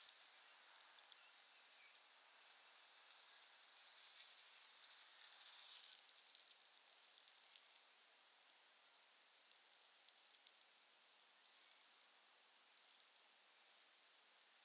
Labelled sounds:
American Tree Sparrow (Spizelloides arborea)
- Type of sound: flight call
- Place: Boulder, Boulder County, Colorado, United States
- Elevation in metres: 1600
- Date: 2016-12-11 15:34
- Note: Calling sequence from an American Tree Sparrow near the boardwalk at Cottonwood Marsh, Walden Ponds, Boulder County. There are 7 flight calls in this cut; the first 4 were giving by the bird while it was perched, and the last 3 were given as the bird was flying away